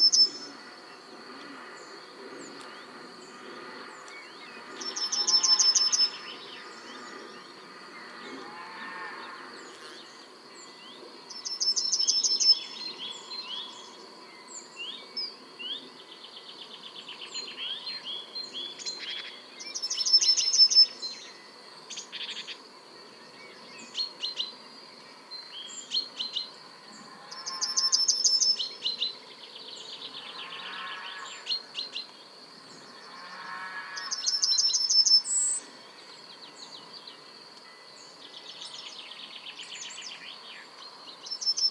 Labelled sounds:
Yellowhammer (Emberiza citrinella)
- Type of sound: song